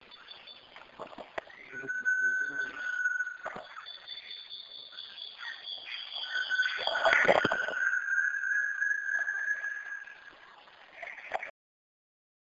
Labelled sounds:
Undulated Tinamou (Crypturellus undulatus)
- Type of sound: song
- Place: Rio Tigre (near Santa Rosa), Pastaza, Pastaza, Ecuador
- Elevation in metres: 190
- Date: 2007-05-01 07:00